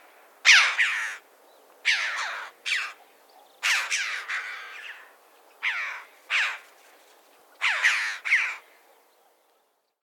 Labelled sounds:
Red-billed Chough (Pyrrhocorax pyrrhocorax)
- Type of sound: flight call
- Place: Leuk, Rotafen (near Leuk), Leuk, Wallis, Switzerland
- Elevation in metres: 950
- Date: 2021-01-26 14:30